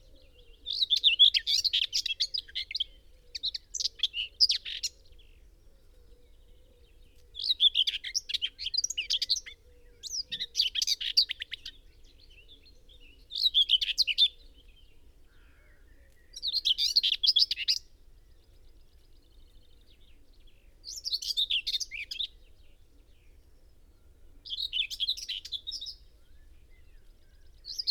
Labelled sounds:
Common Whitethroat (Curruca communis)
- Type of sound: song